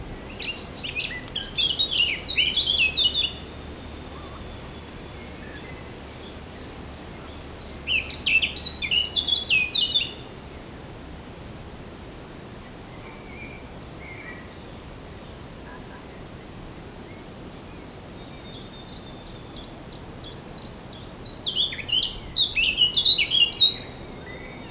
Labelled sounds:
Eurasian Blackcap (Sylvia atricapilla)
- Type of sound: song
- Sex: male
- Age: adult
- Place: Căpeți, Sovata, Mureș County, Romania
- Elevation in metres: 750
- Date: 2022-05-15 13:06